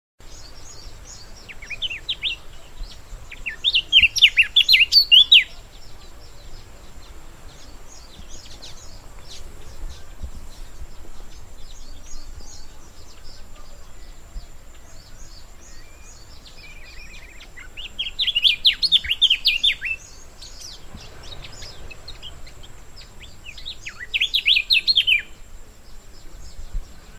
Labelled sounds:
Black-capped Speirops (Zosterops lugubris)
- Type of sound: song
- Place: Morro Peixe, Sao Tome
- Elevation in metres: 20
- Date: 2013-04-20 11:00
- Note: Singleton singing from the interior of a tree in the heat of the day. Habitat was grassland interspersed with xeric shrubbery